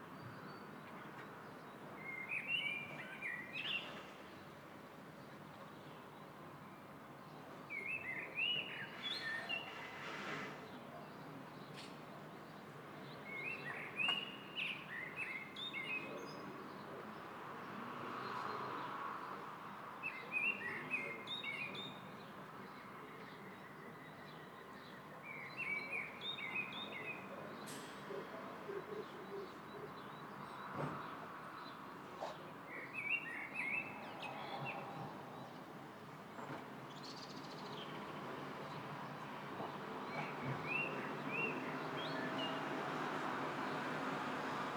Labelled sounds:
Common Blackbird (Turdus merula)
- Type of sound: song